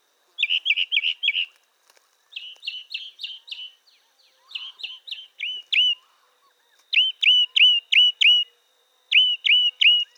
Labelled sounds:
Northern Mockingbird (Mimus polyglottos)
- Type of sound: song